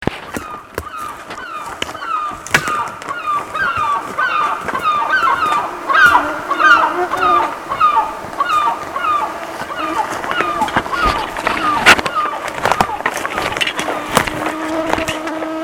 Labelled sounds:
Vega Gull (Larus vegae)
- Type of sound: alarm call, flight call
- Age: adult
- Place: Momskiy Natsional'nyy Ulus, Sakha Republic, Russian Federation
- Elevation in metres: 360
- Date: 2021-07-09 08:30